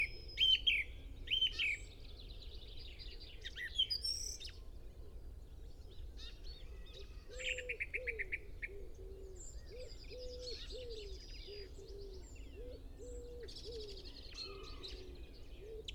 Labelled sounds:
Song Thrush (Turdus philomelos)
- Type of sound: song
- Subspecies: clarkei
- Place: Ryedale District (near West Heslerton), North Yorkshire, England, United Kingdom
- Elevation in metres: 170
- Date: 2018-03-28 06:04